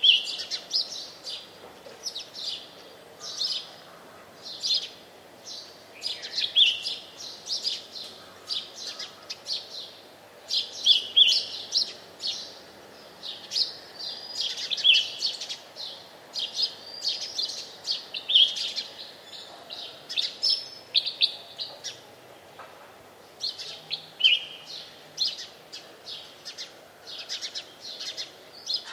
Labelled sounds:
Red-whiskered Bulbul (Pycnonotus jocosus)
- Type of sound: call